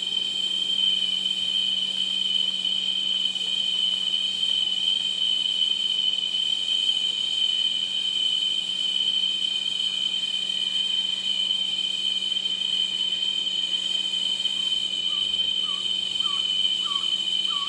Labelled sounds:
Red-naped Trogon (Harpactes kasumba)
- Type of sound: song